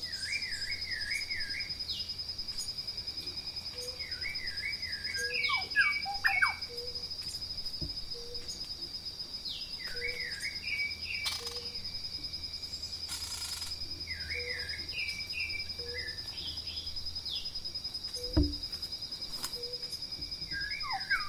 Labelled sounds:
Black-bellied Wren (Pheugopedius fasciatoventris)